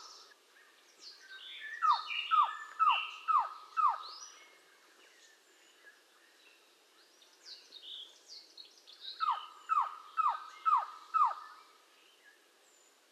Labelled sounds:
Mountain Trogon (Trogon mexicanus)
- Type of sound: song